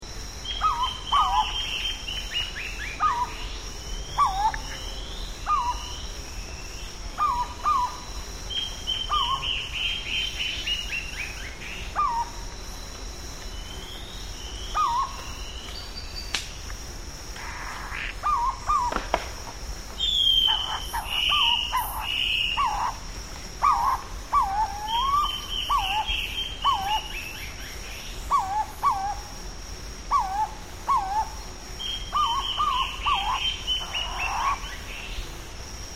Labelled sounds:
Purple-throated Fruitcrow (Querula purpurata)
- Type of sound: call
- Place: Km 6 on road to Warnes, Riberalta, Beni, Bolivia
- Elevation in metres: 135
- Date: 1994-03-30 7:30